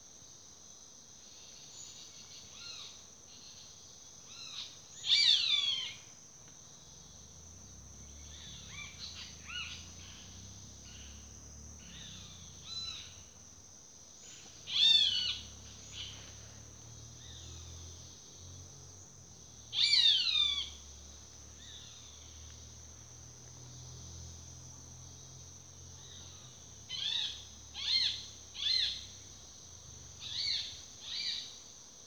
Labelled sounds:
Roadside Hawk (Rupornis magnirostris)
- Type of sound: call